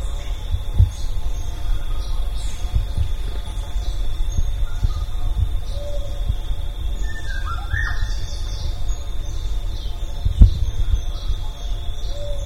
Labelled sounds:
Whiskered Wren (Pheugopedius mystacalis)
- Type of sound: song